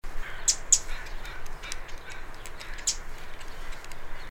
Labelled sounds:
Pacific Wren (Troglodytes pacificus)
- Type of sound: call
- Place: Swan Lake, Victoria, Vancouver Island, BC, Canada
- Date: 2013-01-27 08:04